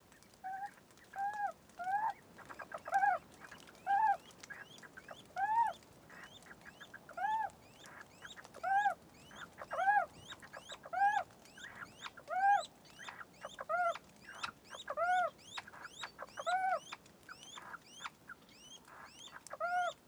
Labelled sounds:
Little Owl (Athene noctua)
- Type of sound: call
- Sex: female, male
- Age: adult
- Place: near Hessay, York, England, United Kingdom
- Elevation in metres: 20
- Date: 2023-03-21 01:20
- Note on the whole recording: calls leading up to and including copulation at nest site; unmodified recording